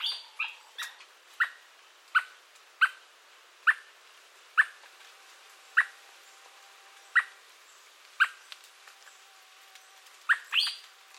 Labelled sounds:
Chestnut-capped Piha (Lipaugus weberi)
- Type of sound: call
- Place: RNA Arrierito Antioqueño, Anorí, Antioquia, Colombia
- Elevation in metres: 1800
- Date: 2017-01-04 13:30